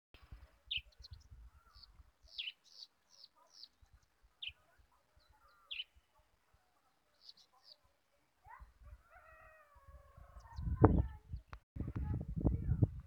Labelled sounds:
Yellow-spotted Bush Sparrow (Gymnoris pyrgita)
- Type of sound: call
- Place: kwakilusu, oloitoktok, Kenya
- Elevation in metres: 1400
- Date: 2017-11-19 07:30